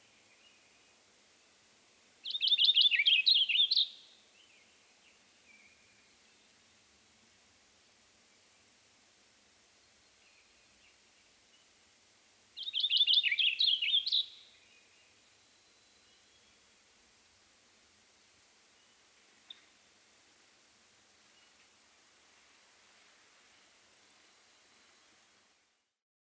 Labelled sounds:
Purple Finch (Haemorhous purpureus)